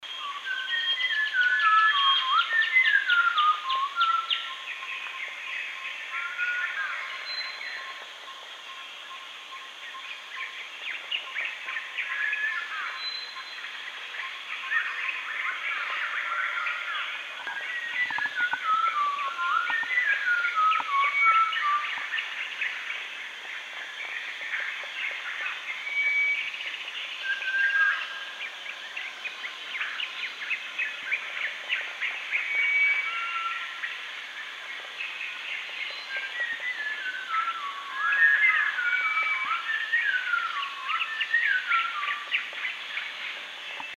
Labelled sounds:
Blue-shouldered Robin-Chat (Cossypha cyanocampter)
- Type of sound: song
- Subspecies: bartteloti
- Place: Zimmerman Plot, Kakamega Forest, Kenya
- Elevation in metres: 1600
- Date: 2018-11-23 07:29